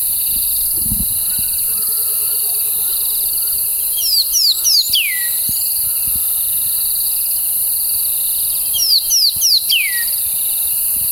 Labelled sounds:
Rattling Cisticola (Cisticola chiniana)
- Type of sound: call